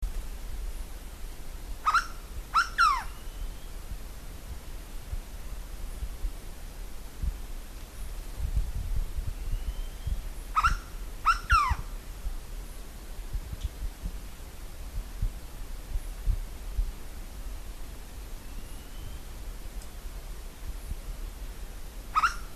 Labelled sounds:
Hooded Berryeater (Carpornis cucullata)
- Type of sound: song
- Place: RPPN Prima Luna, Nova Trento, Santa Catarina, Brazil
- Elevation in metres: 800
- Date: 2010-03-25 13:35